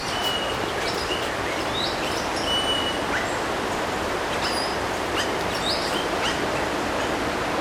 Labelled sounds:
Red-bellied Grackle (Hypopyrrhus pyrohypogaster)
- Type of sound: song
- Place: Reserva La Romera, Sabaneta, Antioquia, Colombia
- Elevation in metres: 1900
- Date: 2013-10-26 10:03